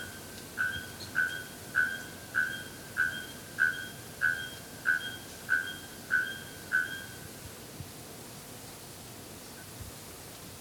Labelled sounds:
Bare-throated Bellbird (Procnias nudicollis)
- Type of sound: song